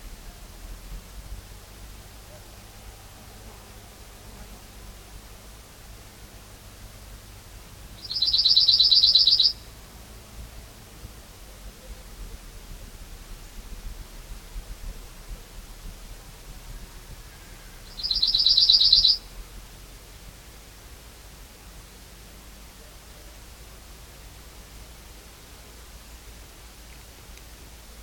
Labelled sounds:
Cirl Bunting (Emberiza cirlus)
- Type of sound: song